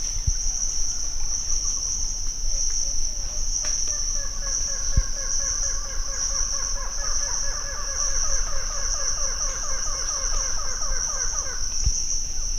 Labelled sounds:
Cryptic Forest Falcon (Micrastur mintoni)